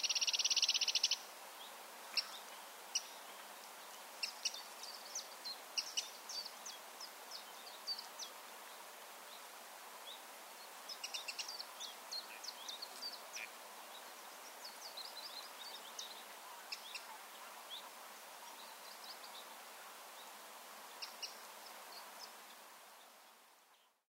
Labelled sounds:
Eurasian Wren (Troglodytes troglodytes)
- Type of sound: call